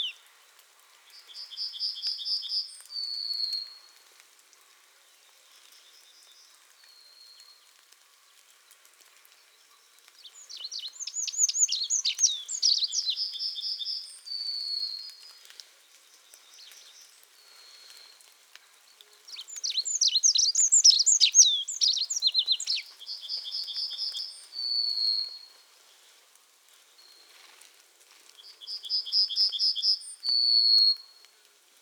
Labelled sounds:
Pine Bunting (Emberiza leucocephalos)
- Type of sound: song